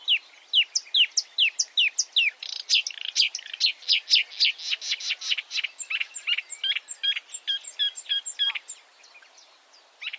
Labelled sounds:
Marsh Warbler (Acrocephalus palustris)
- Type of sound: song